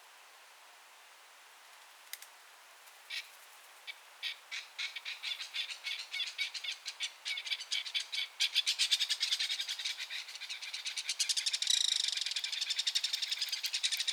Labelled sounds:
Belted Kingfisher (Megaceryle alcyon)